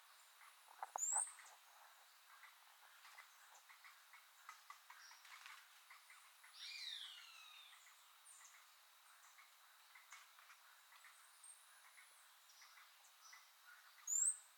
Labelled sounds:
Orange-breasted Fruiteater (Pipreola jucunda)
- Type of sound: call
- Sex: female, male
- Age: adult, juvenile
- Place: Nanegalito (near Tandayapa), Distrito Metropolitano de Quito, Pichincha, Ecuador
- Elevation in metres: 1800
- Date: 2023-09-12 07:30
- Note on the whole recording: one adult male, one adult female, and at least one recently fledged bird (prob. some weeks out of nest; flew well--followed adults);ca. 37-40.5 sec into the file, the fledgling makes 3 distinctive calls, maybe reminds one of a wren call. throughout recording this fledgling makes this peculiar call many times